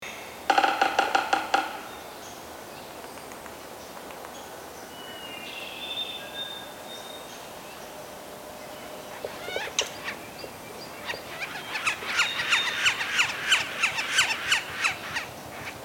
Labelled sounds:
Yellow-bellied Sapsucker (Sphyrapicus varius)
- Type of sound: call, drumming
- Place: Lake Bemidji State Park, Beltrami, Minnesota, United States
- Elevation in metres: 420
- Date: 2013-05-06 11:49